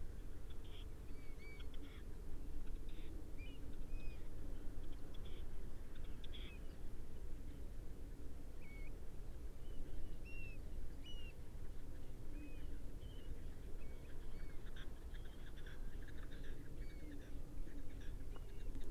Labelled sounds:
European Golden Plover (Pluvialis apricaria)